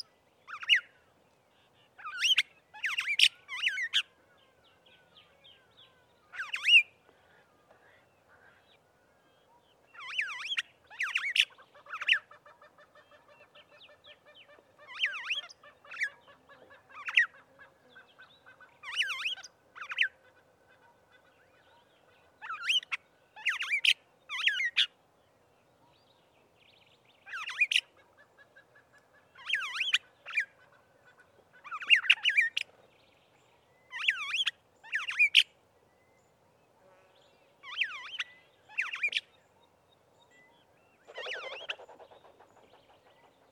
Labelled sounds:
Cape Starling (Lamprotornis nitens)
- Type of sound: song